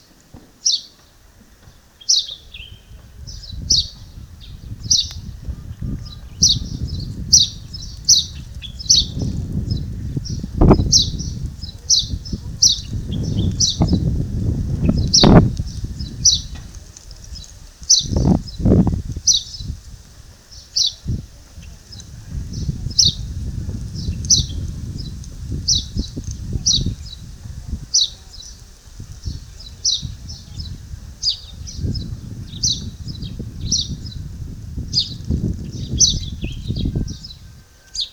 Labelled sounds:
House Sparrow (Passer domesticus)